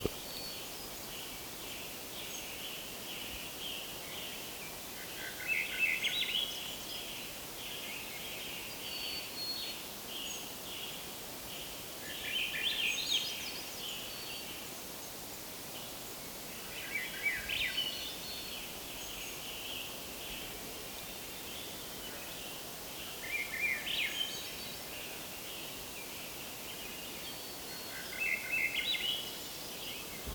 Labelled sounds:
Swainson's Thrush (Catharus ustulatus)
- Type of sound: song
- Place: Bowman Lake GNP, Flathead County, Montana, United States
- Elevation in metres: 1200
- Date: 2017-06-17 20:31